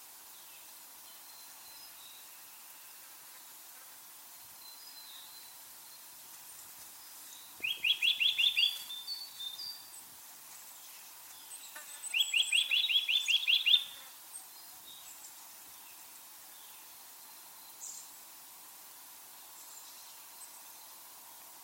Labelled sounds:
Eurasian Nuthatch (Sitta europaea)
- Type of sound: call